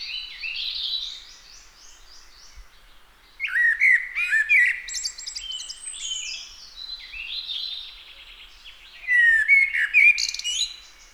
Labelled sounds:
Common Blackbird (Turdus merula)
- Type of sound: song